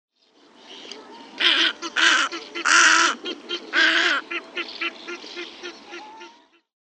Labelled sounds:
Little Egret (Egretta garzetta)
- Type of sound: call
- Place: Lake Awassa, Ethiopia
- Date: 2015-12-16 18:00